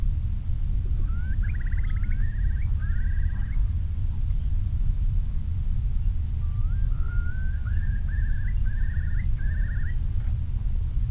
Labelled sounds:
Eurasian Curlew (Numenius arquata)
- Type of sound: song
- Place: Mas d'Agon, Camargue, France
- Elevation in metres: 0
- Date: 2023-07-24 08:30